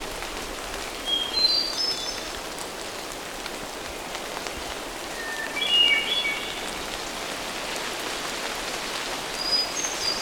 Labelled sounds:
Hermit Thrush (Catharus guttatus)
- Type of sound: song
- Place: Katahdin Woods & Waters National Monument, Sandbank Camp area, Penobscot County, Maine, United States
- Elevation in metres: 220
- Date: 2018-07-02 8:37
- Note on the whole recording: Recorded in boreal habitat shortly after it stopped raining. Equipment: Sony PCM-M10 and a Sennheiser ME67. Edits: trimmed and normalized to -3 dB